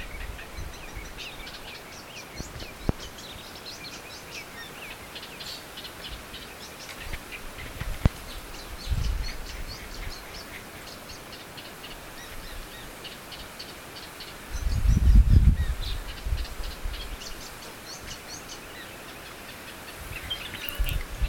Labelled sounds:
Marsh Warbler (Acrocephalus palustris)
- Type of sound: song
- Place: Middelpoort, Dewetsdorp, Free State, South Africa
- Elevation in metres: 1600
- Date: 2011-11-22 08:30